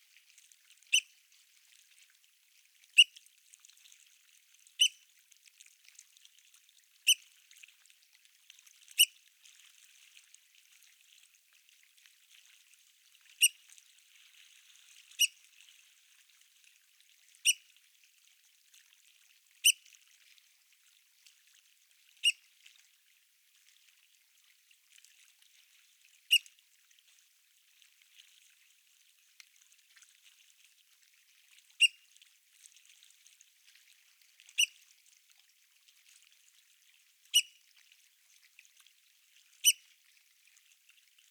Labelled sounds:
American Oystercatcher (Haematopus palliatus)
- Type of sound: call